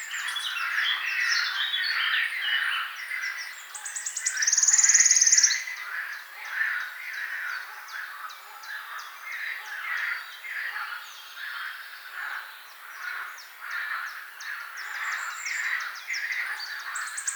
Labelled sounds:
Wood Warbler (Phylloscopus sibilatrix)
- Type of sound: song